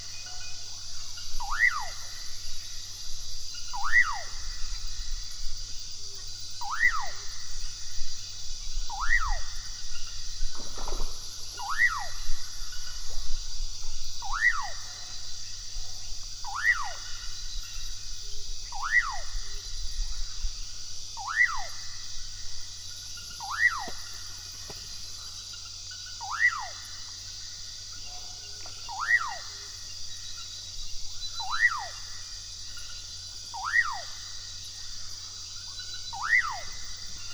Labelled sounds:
Pauraque (Nyctidromus albicollis)
- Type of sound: song